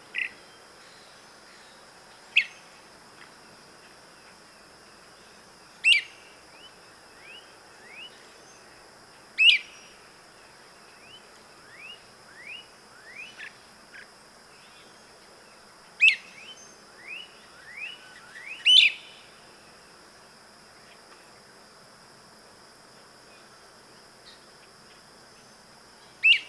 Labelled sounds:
Great Crested Flycatcher (Myiarchus crinitus)
- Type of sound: call